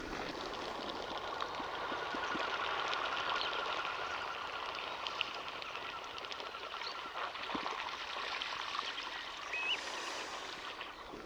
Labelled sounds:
Common Goldeneye (Bucephala clangula)
- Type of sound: flight call
- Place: Türju, Saaremaa Parish, Saare maakond, Estonia
- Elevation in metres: 0
- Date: 2020-07-10 10:00